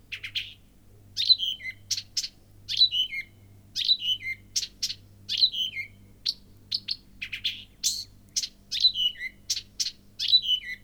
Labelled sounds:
Blyth's Reed Warbler (Acrocephalus dumetorum)